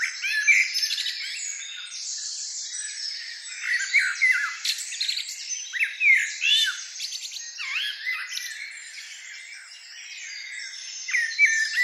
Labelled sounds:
Common Blackbird (Turdus merula)
- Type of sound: song